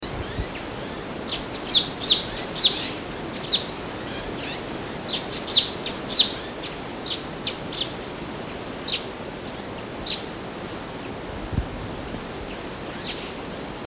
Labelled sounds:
Santa Cruz White-eye (Zosterops sanctaecrucis)
- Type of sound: call
- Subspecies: sanctaecrucis
- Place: near Lata, Nendo, Santa Cruz, Solomon Islands
- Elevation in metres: 100